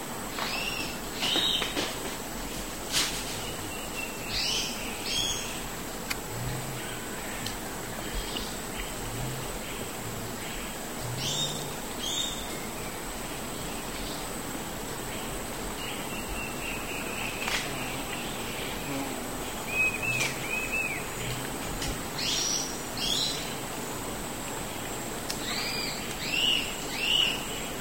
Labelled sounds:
Zimmer's Flatbill (Tolmomyias assimilis)
- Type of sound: call